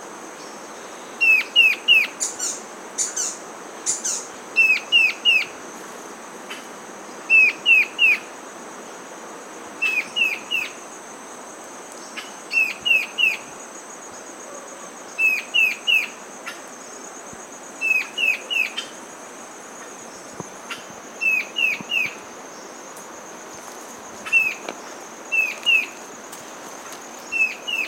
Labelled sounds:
Peruvian Warbling Antbird (Hypocnemis peruviana)
- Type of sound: call